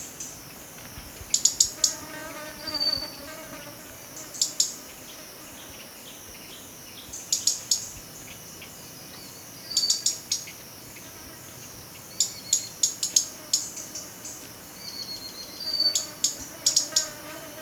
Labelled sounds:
Hainan Blue Flycatcher (Cyornis hainanus)
- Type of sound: alarm call
- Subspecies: klossi
- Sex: male
- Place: Măng Đen, Kon Plông, Kon Tum, Vietnam
- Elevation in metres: 1100
- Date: 2023-03-15 10:39